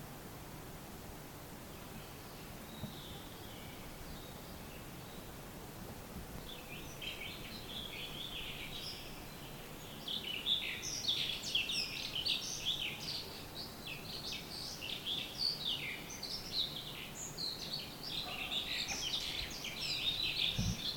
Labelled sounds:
Blue Rock Thrush (Monticola solitarius)
- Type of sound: song
- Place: Fara San Martino, Provincia di Chieti, Abruzzo, Italy
- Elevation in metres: 440
- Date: 2022-08-16 06:00
- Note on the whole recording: Singing duel between two males on the rooftops of the town of Fara